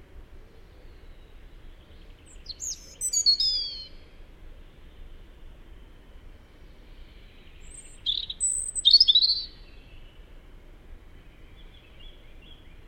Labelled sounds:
European Robin (Erithacus rubecula)
- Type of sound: song